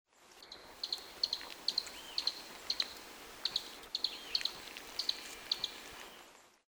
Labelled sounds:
White-throated Treerunner (Pygarrhichas albogularis)
- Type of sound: forraging chips
- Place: Reserva Nacional Altos de Lircay, VII Region., Chile
- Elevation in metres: 1500
- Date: 2008-08-02 15:00
- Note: A pair moving up a Nothofagus trunk